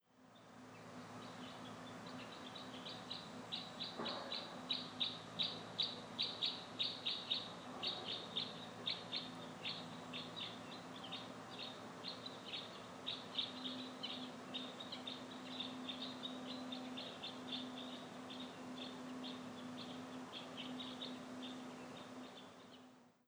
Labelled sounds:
Red Crossbill (Loxia curvirostra)
- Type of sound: flight call
- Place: Stor-Bränntjärnmyran, Vindeln Municipality, Västerbottens län, Sweden
- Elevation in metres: 220
- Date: 2021-10-13 14:00